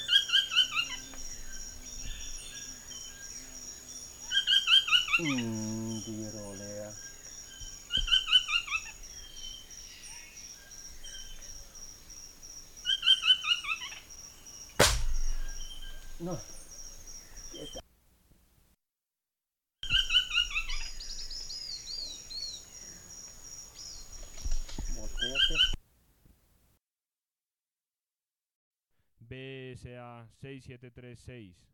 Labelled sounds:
Buff-throated Foliage-gleaner (Automolus ochrolaemus)